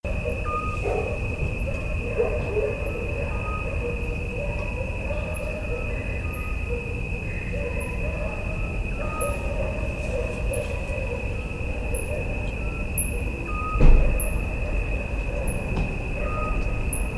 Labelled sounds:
Eurasian Scops Owl (Otus scops)
- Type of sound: song
- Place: Casale Poggio del Tiglio, Viagrande, Provincia di Catania, Sicilia, Italy
- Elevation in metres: 550
- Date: 2019-07-17 23:11
- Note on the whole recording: Bedömningvis är det veckläppad fladdermus (Tadarida teniotis) som hörs vid 11-14kHz. In Forum topic 35886 John Muddeman confirms that it indeed is Tadarida teniotis This recording constitutes part of the Recording set Fladdermöss med hörbara komponenter *(Otus scops, manually calculated)